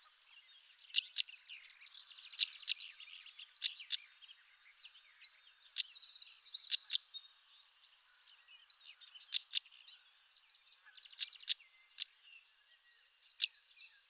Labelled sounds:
European Stonechat (Saxicola rubicola)
- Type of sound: alarm call
- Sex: female
- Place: Petit-Mars, Loire-Atlantique, Pays de la Loire, France
- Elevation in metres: 10
- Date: 2022-04-30 06:43